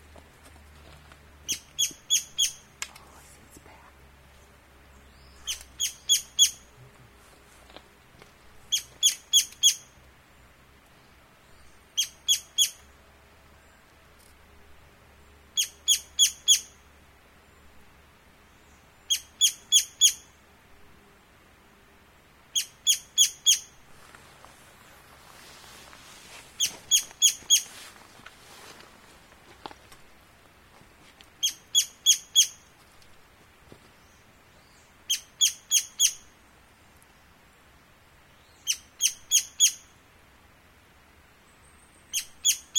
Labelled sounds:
Streak-capped Treehunter (Thripadectes virgaticeps)
- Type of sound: song